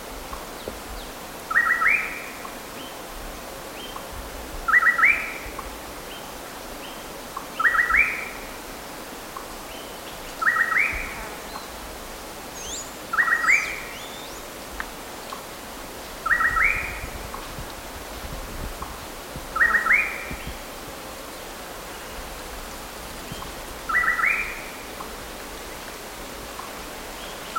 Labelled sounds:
Fülleborn's Boubou (Laniarius fuelleborni)
- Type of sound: call